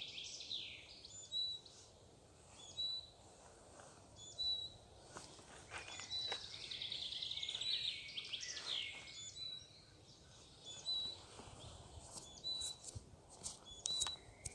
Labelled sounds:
Eurasian Siskin (Spinus spinus)